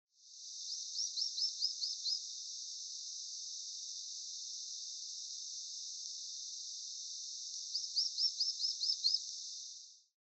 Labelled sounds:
Tropical Gnatcatcher (Polioptila plumbea)
- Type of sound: Song
- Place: Colombia/ Venadillo/La Argelia, Colombia
- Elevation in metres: 700
- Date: 2007-02-10 9:00